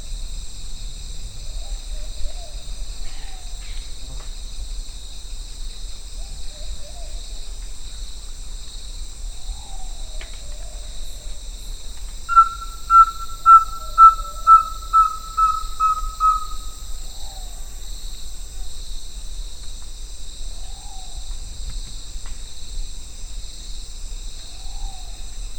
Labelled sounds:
Rusty-belted Tapaculo (Liosceles thoracicus)
- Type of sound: song